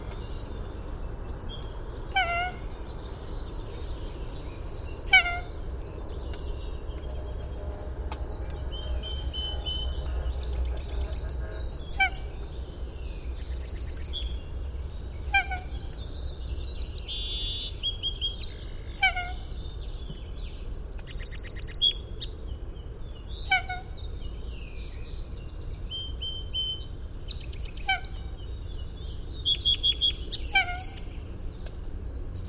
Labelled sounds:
American Coot (Fulica americana)
- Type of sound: call